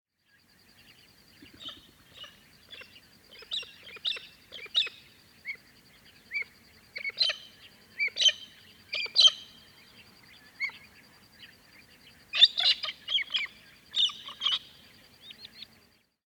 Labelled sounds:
Galah (Eolophus roseicapilla)
- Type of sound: flight call
- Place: White Cliffs, Central Darling Shire Council, New South Wales, Australia
- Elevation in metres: 160
- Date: 2019-08-24 16:30